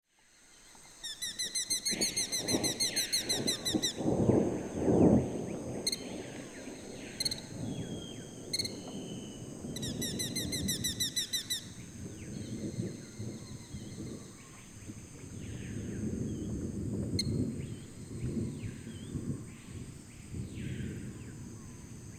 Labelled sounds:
Bat Falcon (Falco rufigularis)
- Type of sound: flight call
- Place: Borba, Amazonas, Brazil
- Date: 2009-07-15
- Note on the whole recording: 3 birds, one is perched, the other one in flight